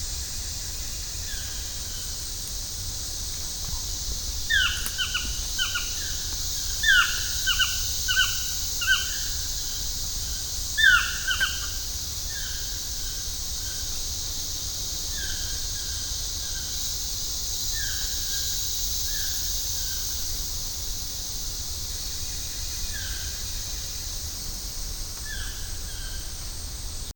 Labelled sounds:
Yellow-throated Toucan (Ramphastos ambiguus)
- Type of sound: song